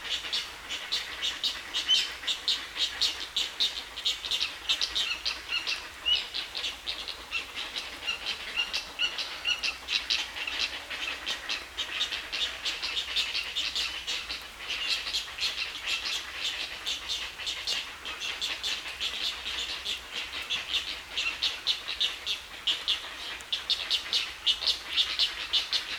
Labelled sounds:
Grey Heron (Ardea cinerea)